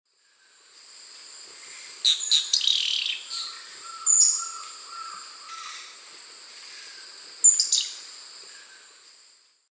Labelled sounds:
Golden-headed Manakin (Ceratopipra erythrocephala)
- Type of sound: song
- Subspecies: berlepschi
- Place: Orellana: Right (s) bank Río Napo opposite 'La Selva Lodge' and 'Sacha Lodge', Ecuador
- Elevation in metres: 235